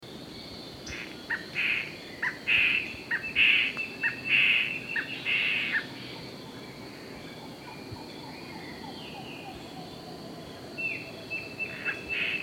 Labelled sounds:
Grey Antbird (Cercomacra cinerascens)
- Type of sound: song
- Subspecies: iterata
- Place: Parauapebas, Para, Brazil
- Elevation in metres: 440
- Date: 2020-10-10 06:30